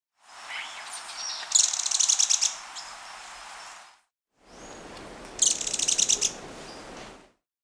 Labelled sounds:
Minas Gerais Tyrannulet (Phylloscartes roquettei)
- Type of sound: song
- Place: Igaporã, Bahia., Brazil
- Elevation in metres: 700
- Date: 2008-08-23 10:20